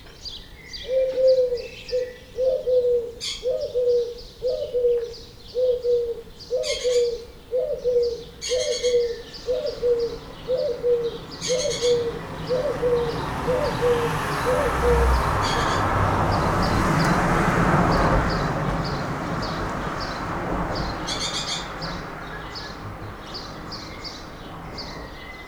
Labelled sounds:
Eurasian Collared Dove (Streptopelia decaocto)